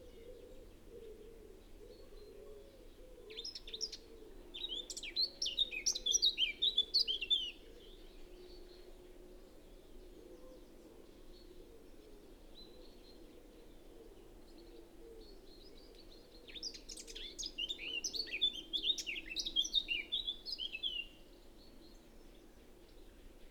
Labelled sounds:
Eurasian Blackcap (Sylvia atricapilla)
- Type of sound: song